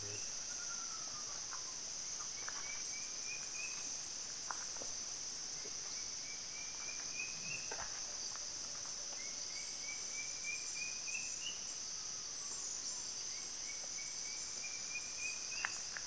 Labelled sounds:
Philippine Drongo-Cuckoo (Surniculus velutinus)
- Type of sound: song
- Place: Senator Ninoy Aquino Mindanao, Philippines
- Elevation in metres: 100
- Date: 2018-05-16 10:00